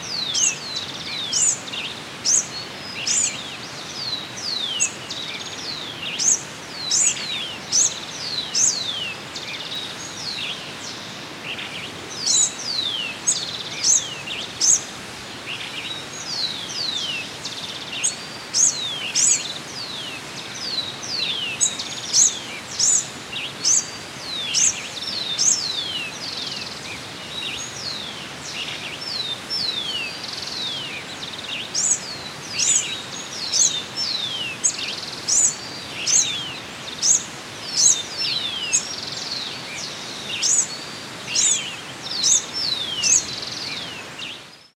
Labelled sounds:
Rufous-chested Tanager (Thlypopsis ornata)
- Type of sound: dawn song